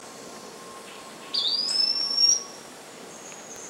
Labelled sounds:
Olive Manakin (Xenopipo uniformis)
- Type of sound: song
- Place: Upper escalera, Bolivar, Venezuela
- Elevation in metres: 1000
- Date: 2002-07-27 08:00
- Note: ID certainty 100%. (Archiv. tape 154 side A track 21 seq. C)